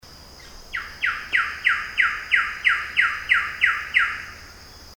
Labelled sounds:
Wilson's Bird-of-paradise (Diphyllodes respublica)
- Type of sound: song
- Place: above Wailebed, Batanta Island, Papua Barat, Indonesia
- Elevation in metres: 330
- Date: 2008-08-28